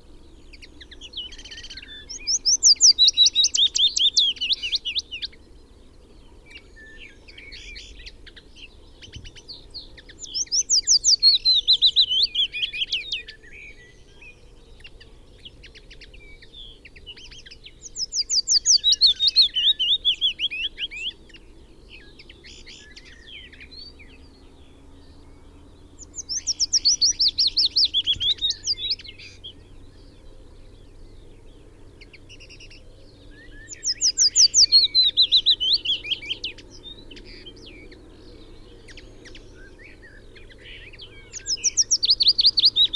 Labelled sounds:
Willow Warbler (Phylloscopus trochilus)
- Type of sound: song